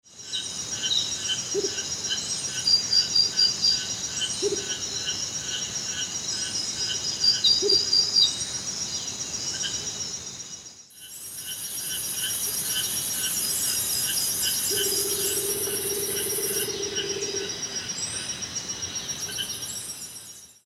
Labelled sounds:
Rufous Motmot (Baryphthengus martii)
- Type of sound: hoots and trill
- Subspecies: martii
- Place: Pastaza: chacra 7 km N Canelos, Ecuador
- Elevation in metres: 700
- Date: 1996-09-18 5:46